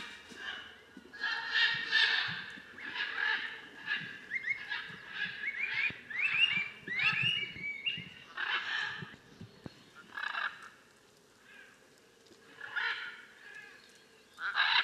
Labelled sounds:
Military Macaw (Ara militaris)
- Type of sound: call